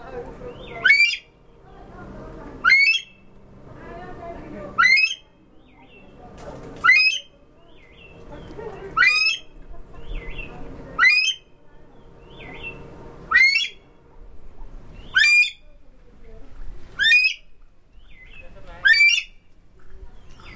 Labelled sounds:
Himalayan Monal (Lophophorus impejanus)